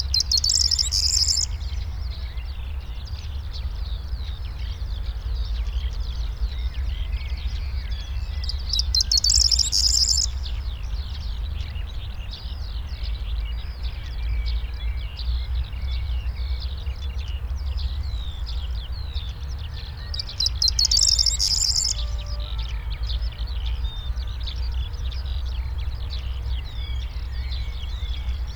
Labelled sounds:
Corn Bunting (Emberiza calandra)